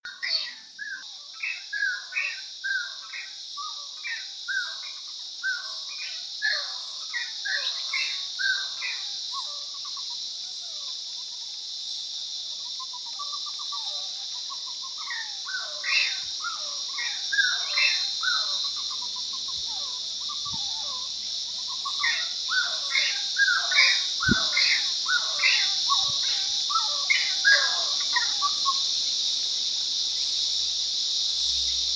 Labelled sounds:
Pale-vented Bush-hen (Amaurornis moluccana)
- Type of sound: call
- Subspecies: ruficrissa
- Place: Hillview Court Reserve, Dayboro, SE Queensland, Australia
- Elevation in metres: 70
- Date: 2017-02-15 08:30
- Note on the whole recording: A pair has been recorded in the area for past 5 months and I was keen to confirm presence, response to playback was immediate in area of wet scrub some 20m away